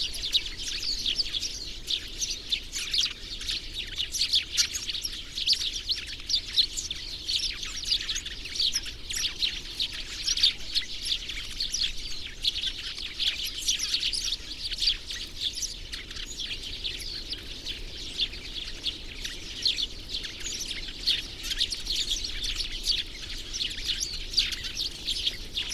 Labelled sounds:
Eurasian Tree Sparrow (Passer montanus)
- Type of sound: call